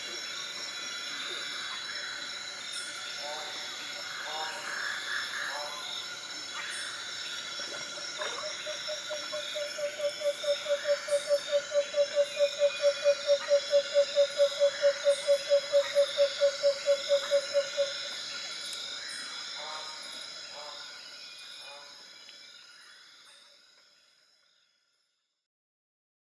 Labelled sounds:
Tawny-bellied Screech Owl (Megascops watsonii)
- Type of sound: song